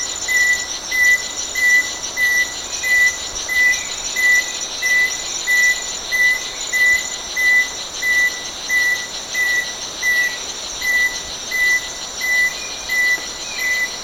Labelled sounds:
Black-crowned Antpitta (Pittasoma michleri)
- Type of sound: song